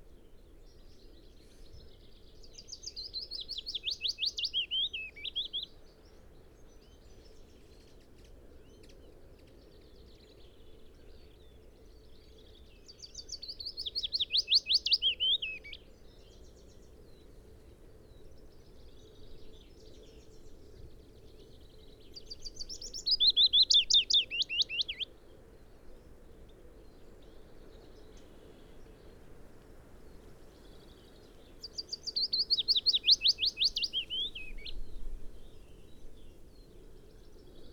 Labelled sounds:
Willow Warbler (Phylloscopus trochilus)
- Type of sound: song